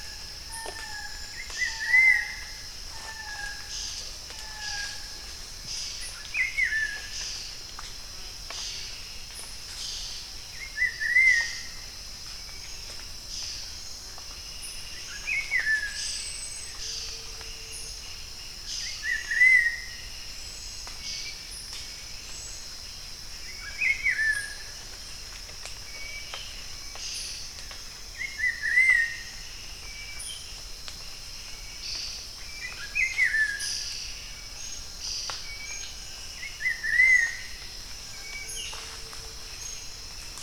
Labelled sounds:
Slate-colored Grosbeak (Saltator grossus)
- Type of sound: song